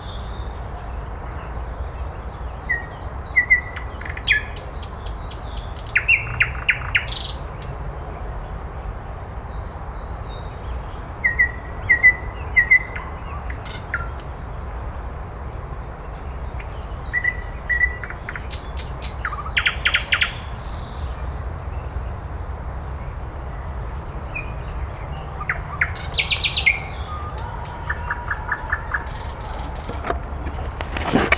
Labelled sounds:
Thrush Nightingale (Luscinia luscinia)
- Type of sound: song